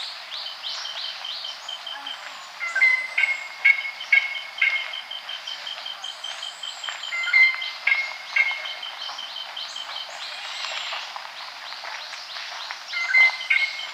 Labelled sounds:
Greater Racket-tailed Drongo (Dicrurus paradiseus)
- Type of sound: song